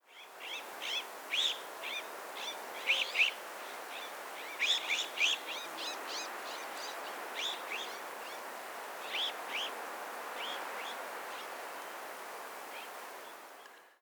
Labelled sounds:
Iberian Magpie (Cyanopica cooki)
- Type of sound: call
- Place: Sierra de la Demanda (near Santa María de las Hoyas), Soria, Castilla y León, Spain
- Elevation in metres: 1200
- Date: 2019-08-17 17:00